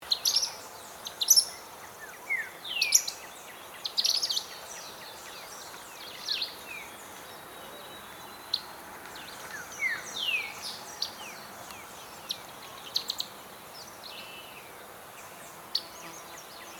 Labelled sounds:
Snowy-throated Kingbird (Tyrannus niveigularis)
- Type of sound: call
- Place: Ayampe south end, Santa Elena Province, Ecuador
- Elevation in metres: 60
- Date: 2022-02-28 10:00